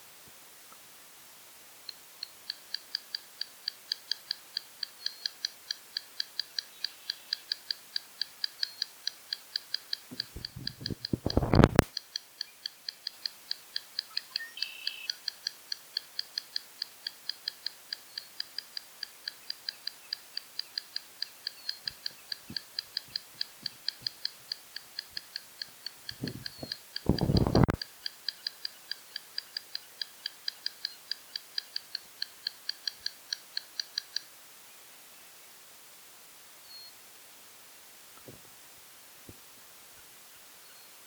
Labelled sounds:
Yellow Rail (Coturnicops noveboracensis)
- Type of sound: call
- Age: adult
- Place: State Line, California side, Goose lake, Modoc Co., United States
- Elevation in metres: 1400
- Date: 2020-06-23 17:00
- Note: ATR 6550 mic Tascam Dr-05 Audacity